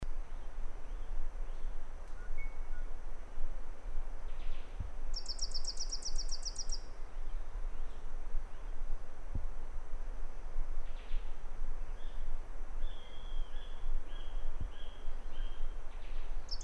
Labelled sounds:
Mistletoebird (Dicaeum hirundinaceum)
- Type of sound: song
- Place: Wooroonooran, Cairns Regional, Queensland, Australia
- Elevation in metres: 360
- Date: 2010-10-12 08:30
- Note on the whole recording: In an slightly open part of the forest. See id discussion